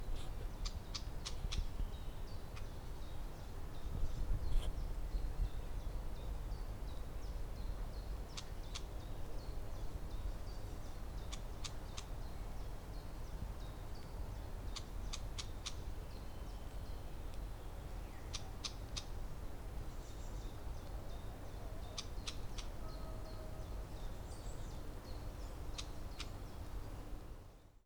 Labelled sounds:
Red-backed Shrike (Lanius collurio)
- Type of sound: begging call, call
- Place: Gmina Lipno, leszczyński, Wielkopolskie, Poland
- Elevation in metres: 110
- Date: 2020-07-08 18:09
- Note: Behaviour: Two fledglings sitting on a branch. Recording modifications: Gain +7. ZOOM H1n. Modified using Audacity